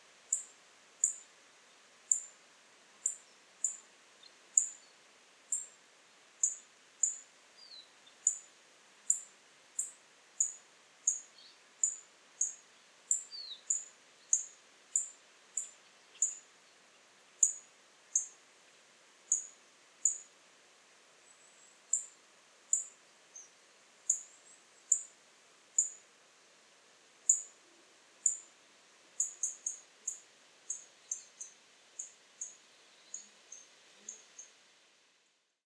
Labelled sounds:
Rustic Bunting (Emberiza rustica)
- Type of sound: call